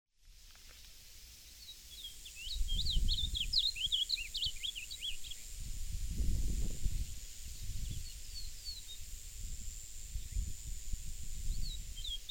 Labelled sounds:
Blue Grosbeak (Passerina caerulea)
- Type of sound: song
- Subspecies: lazula
- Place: Bagaces, Guanacaste, Costa Rica
- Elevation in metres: 70
- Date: 2013-07-10 08:05
- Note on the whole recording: Singing from a lone tree in mostly open pasture habitat in rolling terrain. Recorded with the built-in microphone on the Edirol. Filtered to mitigate wind noise